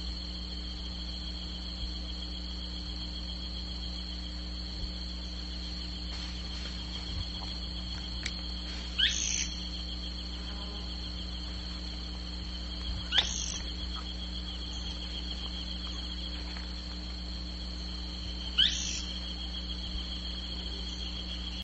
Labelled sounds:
Magdalena Tapaculo (Scytalopus rodriguezi)